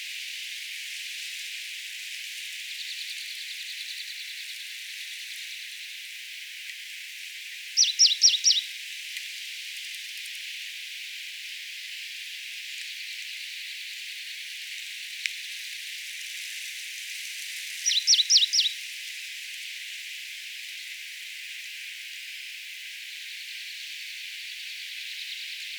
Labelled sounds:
Dusky Warbler (Phylloscopus fuscatus)
- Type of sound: song